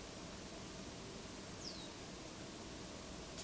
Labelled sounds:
Common Reed Bunting (Emberiza schoeniclus)
- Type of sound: nocturnal flight call
- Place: Gorredijk, Opsterland, Friesland, Netherlands
- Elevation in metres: 0
- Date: 2021-10-13 02:30